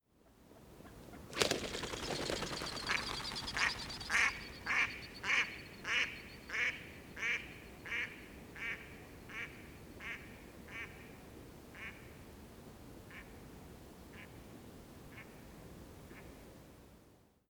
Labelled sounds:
Mallard (Anas platyrhynchos)
- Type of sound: flight call
- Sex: female
- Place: Gmina Wyry (near Wyry), Powiat mikołowski, śląskie, Poland
- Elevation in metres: 260
- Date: 2020-04-21 20:36
- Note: Mixed forest, ZOOM H1n